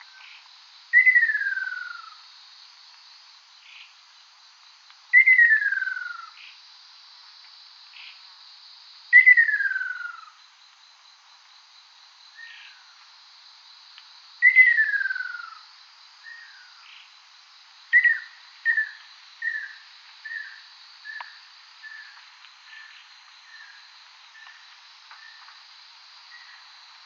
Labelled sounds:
Ruddy Kingfisher (Halcyon coromanda)
- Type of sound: song
- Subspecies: bangsi
- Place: Ada, Okinawa, Okinawa Prefecture, Japan
- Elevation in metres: 40
- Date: 2016-07-07 06:00